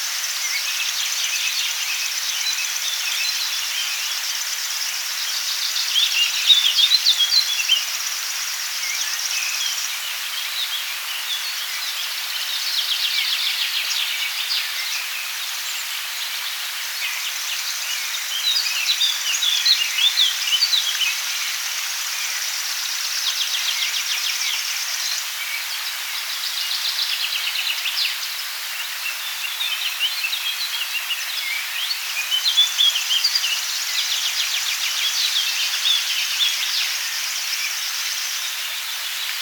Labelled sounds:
River Warbler (Locustella fluviatilis)
- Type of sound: song
- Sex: male
- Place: Novakovec, Općina Podturen, Međimurska županija, Croatia
- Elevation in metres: 150
- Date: 2022-06-04 18:50
- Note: Bird singing in the vegetation from the other side of the river